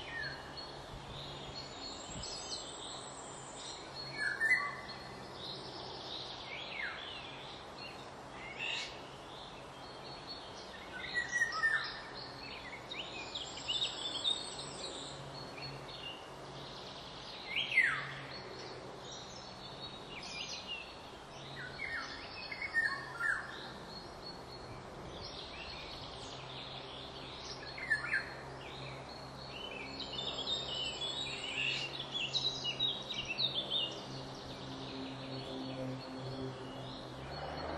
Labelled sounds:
Eurasian Golden Oriole (Oriolus oriolus)